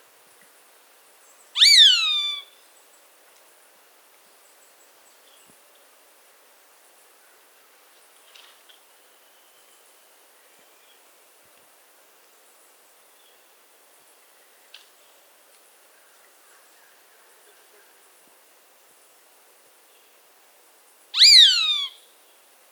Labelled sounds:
Roadside Hawk (Rupornis magnirostris)
- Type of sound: call
- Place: Mana Dulce, Cundinamarca, Colombia
- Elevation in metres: 380
- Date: 2020-06-05 16:30